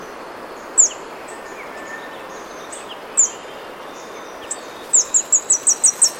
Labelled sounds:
Orange-bellied Flowerpecker (Dicaeum trigonostigma)
- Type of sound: song
- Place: Tapan Road, West Sumatra, Sumatra, Indonesia
- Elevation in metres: 1100
- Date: 2015-03-02 15:30